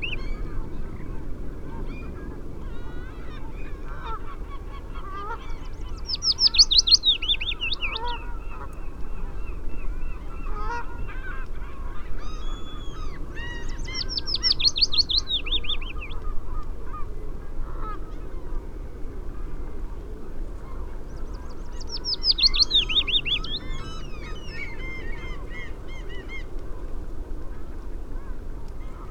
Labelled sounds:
Willow Warbler (Phylloscopus trochilus)
- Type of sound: song